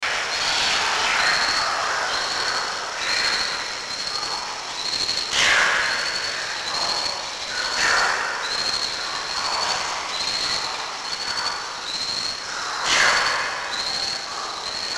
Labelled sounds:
Oilbird (Steatornis caripensis)
- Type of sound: call
- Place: Caripe, Venezuela
- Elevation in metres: 1065
- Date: 2012-07-26
- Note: a couple of bird making noise while walking through the guacharo cave